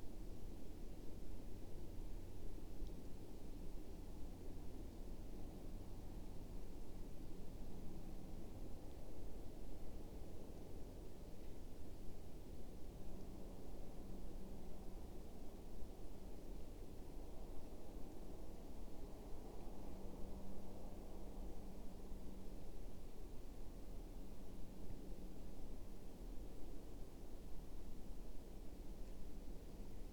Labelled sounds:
Great Grey Owl (Strix nebulosa)
- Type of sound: song